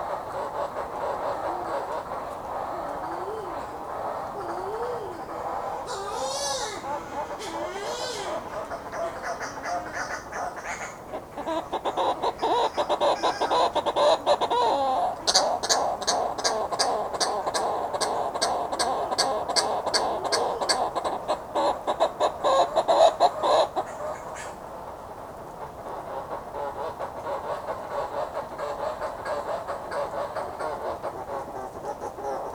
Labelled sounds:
Broad-billed Prion (Pachyptila vittata)